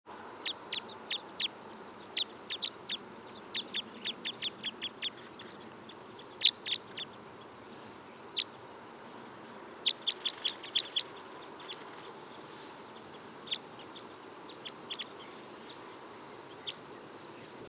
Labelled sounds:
Red Crossbill (Loxia curvirostra)
- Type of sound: call
- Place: Almö, Almnäs Hjo Västergötland, Sweden
- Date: 2011-08-27 08:40